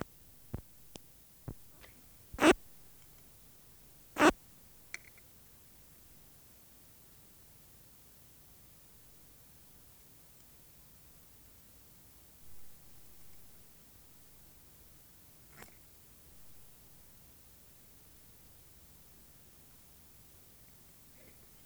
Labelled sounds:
Poecilimon luschani
- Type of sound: calling song
- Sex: male
- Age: adult
- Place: Mugla, Tlos (ca. 20 km ö Fethiye) (29° 23' E, 36° 34' N), coll. K.-G. Heller, location: loc_HEL00017, Turkey
- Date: 2000-06-06 22:30
- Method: studio recording
- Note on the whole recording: original filename: POBD0012.wav, original species name: P. birandi, Aufnahme mit Unterbrechungen